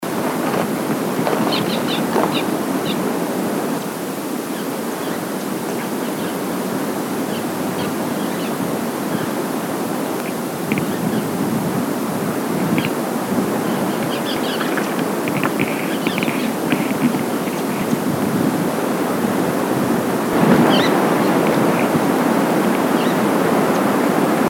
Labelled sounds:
Raimondi's Yellow Finch (Sicalis raimondii)
- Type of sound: call
- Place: Arequipa: 6 km ESE Atico, Peru
- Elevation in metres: 10
- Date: 1987-05-09
- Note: Cactus 'forest' in desert near coast